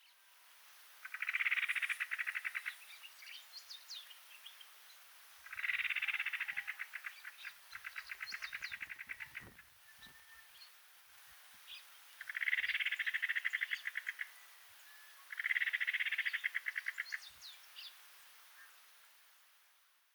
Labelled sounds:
Black-crowned Tchagra (Tchagra senegalus)
- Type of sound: alarm call
- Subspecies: senegalus
- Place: Campement Kangaba, Koulikoro, Mali
- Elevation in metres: 400
- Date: 2016-01-10 07:30